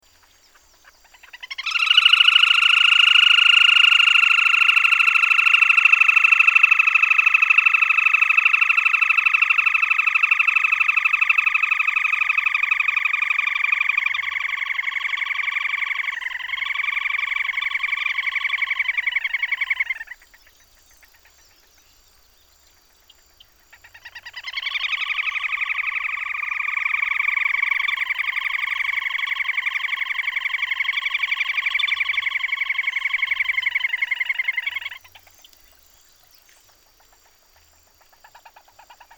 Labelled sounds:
Black-banded Crake (Laterallus fasciatus)
- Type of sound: song
- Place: Huasquila Amazon Lodge, Napo, Ecuador
- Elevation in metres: 800
- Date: 2012-03-24 17:00
- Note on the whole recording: response to playback from one of a pair of birds in a grassy area at the edge of young second growth